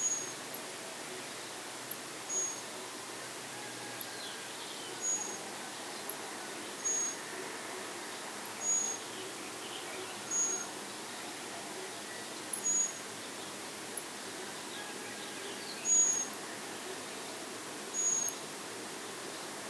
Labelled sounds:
Common Blackbird (Turdus merula)